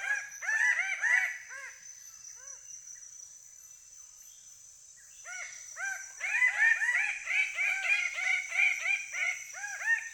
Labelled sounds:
Red Bird-of-paradise (Paradisaea rubra)
- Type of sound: song